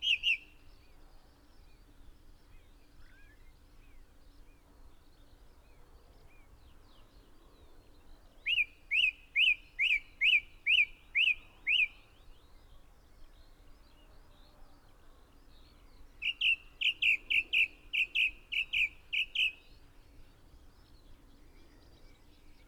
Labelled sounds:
Song Thrush (Turdus philomelos)
- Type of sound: song